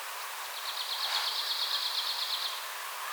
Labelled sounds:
Arctic Warbler (Phylloscopus borealis)
- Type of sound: song
- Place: Baikal Ringing Station, Tankhoy, Irkutsk, Russian Federation
- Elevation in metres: 440
- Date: 2018-05-23 08:02